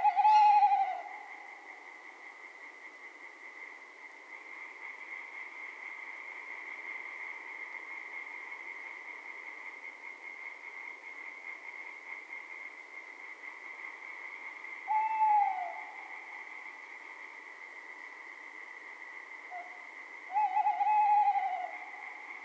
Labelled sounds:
Tawny Owl (Strix aluco)